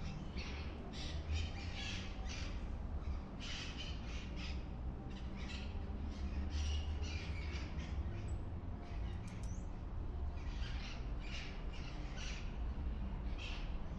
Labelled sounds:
Mitred Parakeet (Psittacara mitratus)
- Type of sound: call